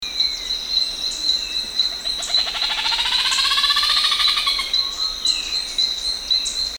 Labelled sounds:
Bolivian Recurvebill (Syndactyla striata)
- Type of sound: song
- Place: Serranía Sadiri, Madidi NP, La Paz, Bolivia
- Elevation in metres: 900
- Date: 2019-10-09 08:04
- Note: The bird was calling 3 times, got just once recorded